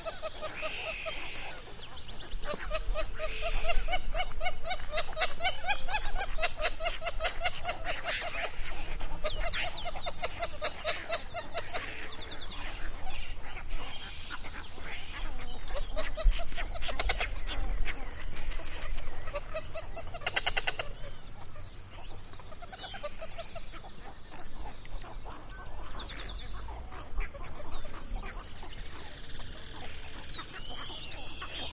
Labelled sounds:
Wattled Jacana (Jacana jacana)
- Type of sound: call